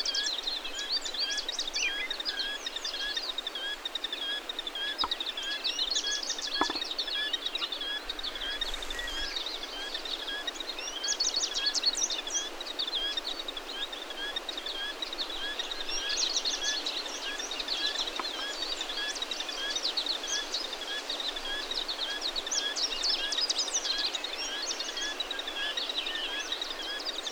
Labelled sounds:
Killdeer (Charadrius vociferus)
- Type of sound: call